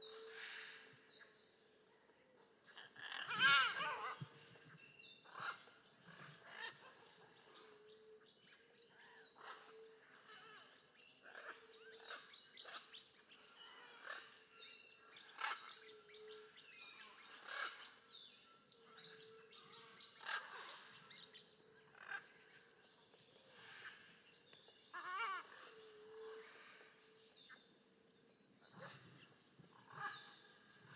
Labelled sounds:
Military Macaw (Ara militaris)
- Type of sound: call